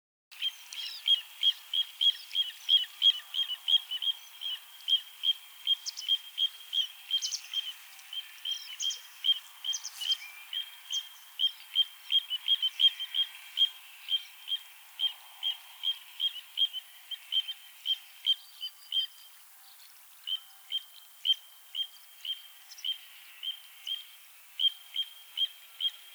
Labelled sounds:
Little Ringed Plover (Charadrius dubius)
- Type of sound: alarm call, exciting calls, flight call
- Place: Kiesgrube Thaining, near Thaining/Issing, Landsberg am Lech, Oberbayern, Bayern, Germany
- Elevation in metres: 700
- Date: 2019-07-21 11:55
- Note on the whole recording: two Little Ringed Plovers in their breeding area (since years). Suddenly their social calls change to a long serie of alarm calls, by sitting and by flying. Don't know the reason. But I saw a Black Kite circling around over the gravel and two White Wagtails, excited, flying against and around one L.R.Plover, spriding their tails like a fan